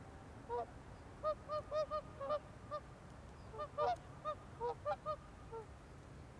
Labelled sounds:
Whooper Swan (Cygnus cygnus)
- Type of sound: call
- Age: adult
- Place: Gmina Rydzyna (near Kłoda), leszczyński, Wielkopolskie, Poland
- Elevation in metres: 80
- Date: 2021-03-01 15:03
- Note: Small gravel pit. Flock of 41 birds (38 adults + 3 imm.). Recorder Zoom H1N